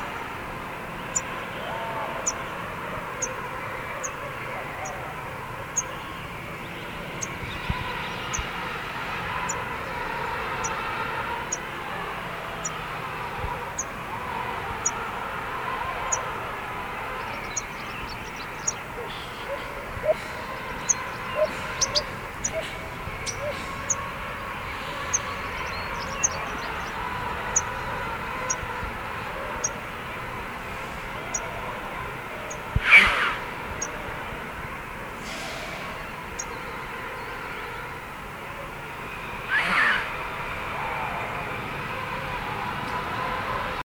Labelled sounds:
South Georgia Pipit (Anthus antarcticus)